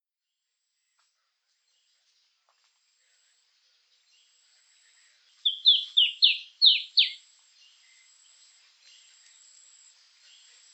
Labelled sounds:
Splendid Sunbird (Cinnyris coccinigastrus)
- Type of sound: song
- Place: Kombo East, West Coast Region, Gambia
- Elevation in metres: 10
- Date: 2018-10-20 11:12